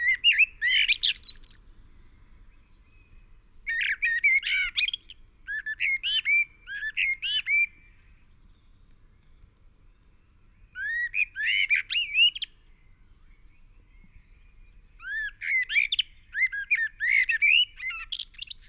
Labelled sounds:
Common Blackbird (Turdus merula)
- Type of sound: song
- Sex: male
- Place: Ryedale District (near Helperthorpe), North Yorkshire, England, United Kingdom
- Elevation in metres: 80
- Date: 2009-04-03